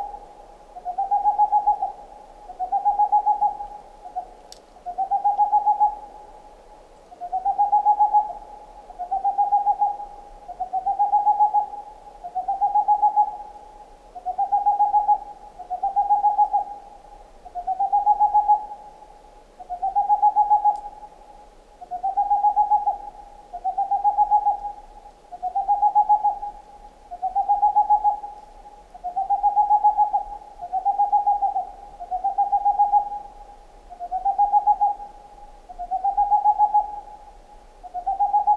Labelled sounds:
Boreal Owl (Aegolius funereus)